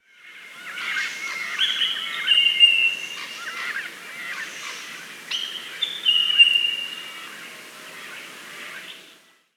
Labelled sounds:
Western Rosella (Platycercus icterotis)
- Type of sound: call, song
- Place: Tomingley Rd, Dryandra Woodland, Western Australia, Australia
- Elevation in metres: 340
- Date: 2017-07-25 08:30